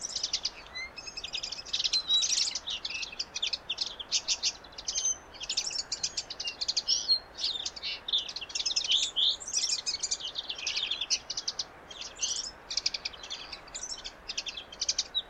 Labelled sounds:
Common Linnet (Linaria cannabina)
- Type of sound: song